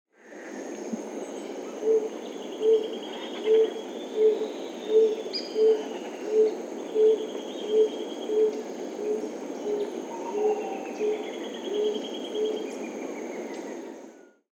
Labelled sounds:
Black-spotted Barbet (Capito niger)